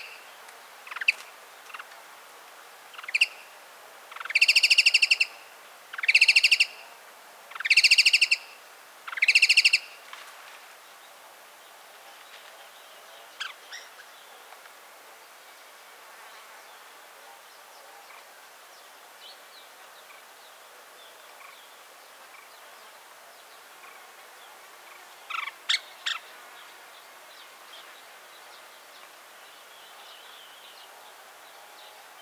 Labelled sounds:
White-throated Babbler (Argya gularis)
- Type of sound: call